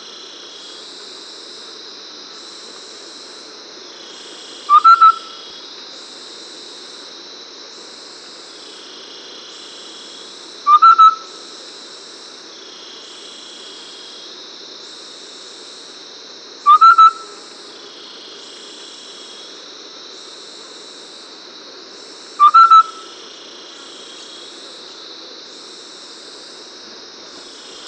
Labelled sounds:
Streak-breasted Scimitar Babbler (Pomatorhinus ruficollis)
- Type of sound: call